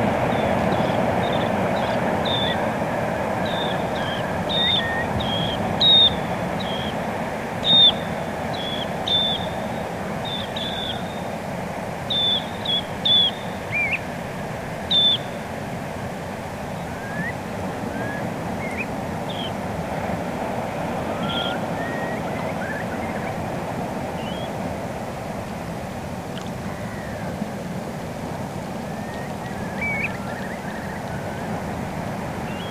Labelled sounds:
Common Ringed Plover (Charadrius hiaticula)
- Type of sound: nocturnal flight call